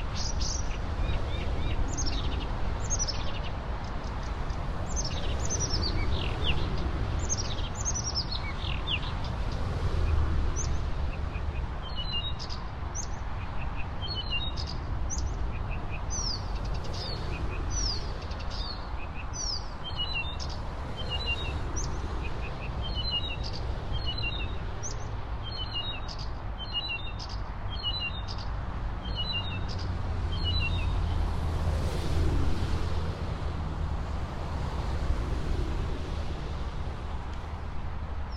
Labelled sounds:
Blyth's Reed Warbler (Acrocephalus dumetorum)
- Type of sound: song